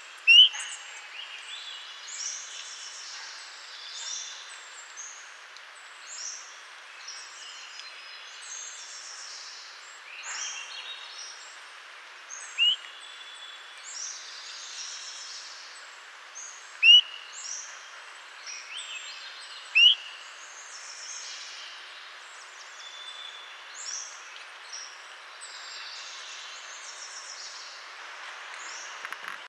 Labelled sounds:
Swainson's Thrush (Catharus ustulatus)